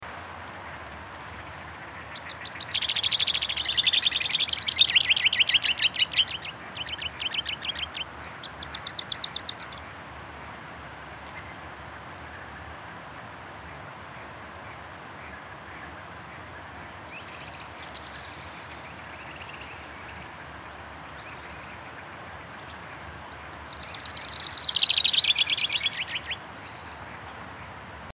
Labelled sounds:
Rufous-eared Brushfinch (Atlapetes rufigenis)
- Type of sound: call
- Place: Llanganuco Lakes, Huascaran National Park, Ancash, Peru
- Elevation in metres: 3650
- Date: 2009-01-23 09:40
- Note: pair excitement calls